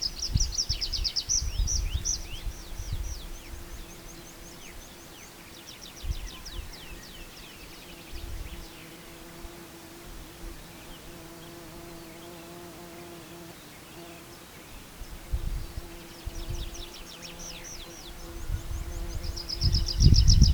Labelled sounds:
Tree Pipit (Anthus trivialis)
- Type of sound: song